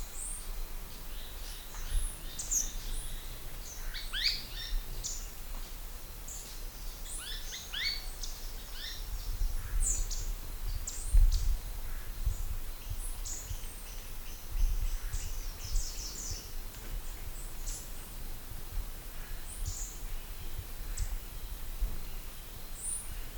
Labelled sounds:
Azara's Spinetail (Synallaxis azarae)
- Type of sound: song